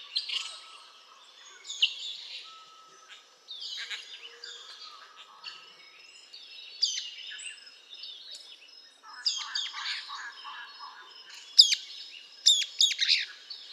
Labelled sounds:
Social Flycatcher (Myiozetetes similis)